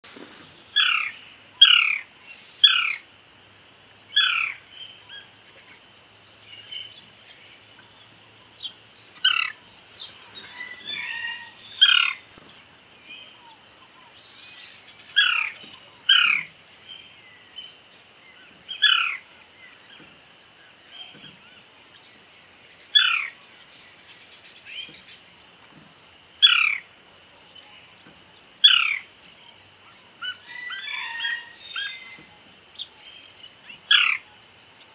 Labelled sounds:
Green-barred Woodpecker (Colaptes melanochloros)
- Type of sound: song
- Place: Reserva do Setor Sítio de Recreio Caraíbas-Goiânia, Goiás, Brazil
- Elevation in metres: 750
- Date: 2018-10-23 7:24